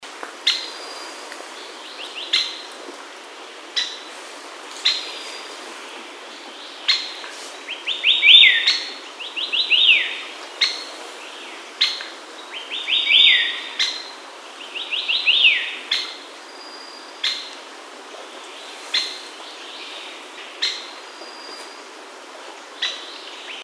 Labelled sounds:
White-backed Woodpecker (Dendrocopos leucotos)
- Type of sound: song
- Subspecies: insularis
- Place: Blue Gate Trail, nr Renai Township, Nantou County, Taiwan
- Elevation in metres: 2200
- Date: 2014-05-07 12:50